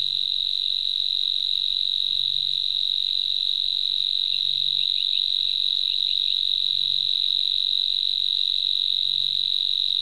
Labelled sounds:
Savi's Warbler (Locustella luscinioides)
- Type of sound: song